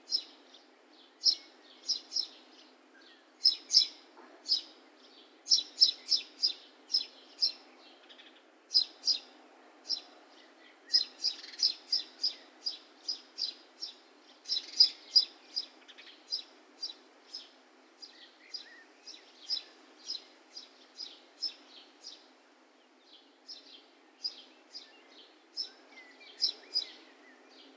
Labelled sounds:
House Sparrow (Passer domesticus)